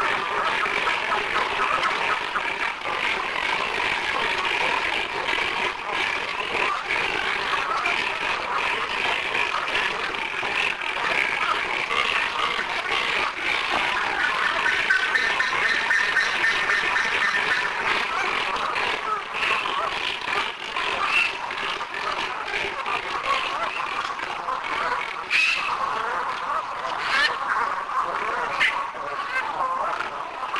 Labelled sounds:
Neotropic Cormorant (Nannopterum brasilianum)
- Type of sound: song